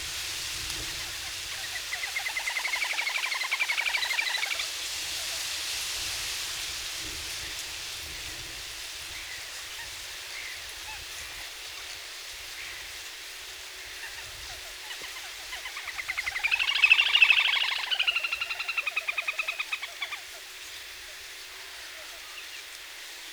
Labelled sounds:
Little Grebe (Tachybaptus ruficollis)
- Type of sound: song